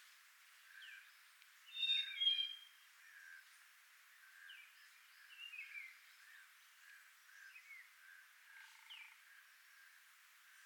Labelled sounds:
Speckled Nightingale-Thrush (Catharus maculatus)
- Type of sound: song